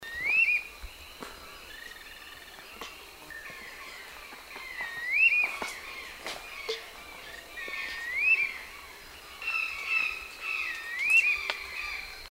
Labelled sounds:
Yucatan Flycatcher (Myiarchus yucatanensis)
- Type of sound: song
- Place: Tikal National Park, old airstrip, Peten, Guatemala
- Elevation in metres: 240
- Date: 2013-03-11 07:00
- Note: From a bird in low vine and scrub next to the old airstrip